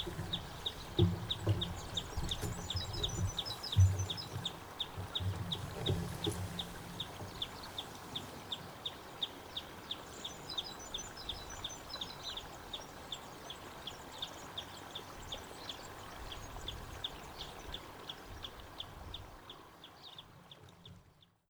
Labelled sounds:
Wood Sandpiper (Tringa glareola)
- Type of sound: alarm call